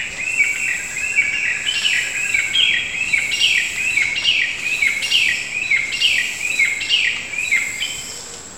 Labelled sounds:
Black Nunbird (Monasa atra)
- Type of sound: song
- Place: Junglaven area, Amazonas, Venezuela
- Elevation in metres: 100
- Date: 1993-11-01
- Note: ID certainty 100%. (Archiv. tape 6 side A track 2 seq. A)